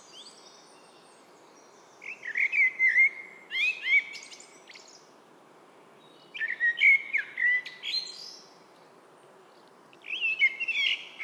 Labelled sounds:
Common Blackbird (Turdus merula)
- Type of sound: song